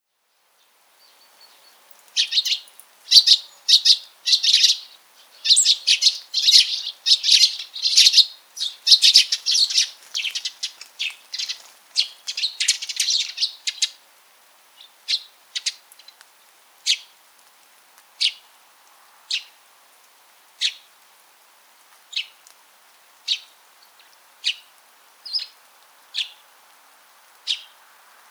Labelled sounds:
Eurasian Tree Sparrow (Passer montanus)
- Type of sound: call
- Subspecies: montanus
- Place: Järveküla, Tarvastu Parish, Viljandi County, Estonia
- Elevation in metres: 50
- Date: 2020-12-31 13:00
- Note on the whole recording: Chet-calls, rattle, slie. HPF NR